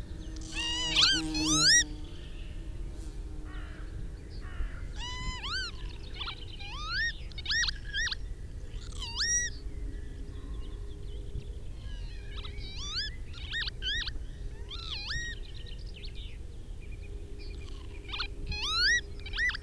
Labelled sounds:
Northern Lapwing (Vanellus vanellus)